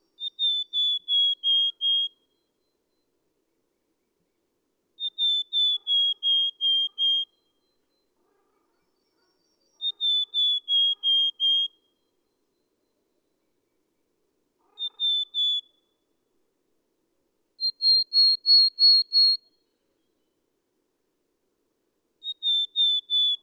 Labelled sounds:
Willow Tit (Poecile montanus)
- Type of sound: song